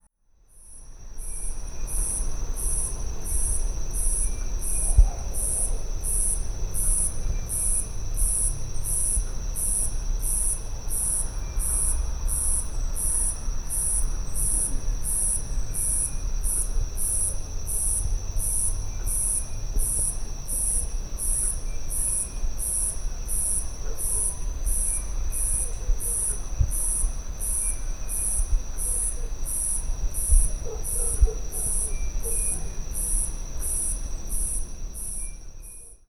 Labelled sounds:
Striped Cuckoo (Tapera naevia)
- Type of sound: song
- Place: Jardim Leonor, Itatiba, SP, Brazil
- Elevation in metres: 750
- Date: 2016-10-16 23:00
- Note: ID 100% certain; no filter; urban area; more than 20m away from mic; the individual started singing around 19:00 and it kept singing during the whole night; Hunter's Supermoon night; windy. Recorded with ZOOM H5n and Sennheiser ME66 shotgun mic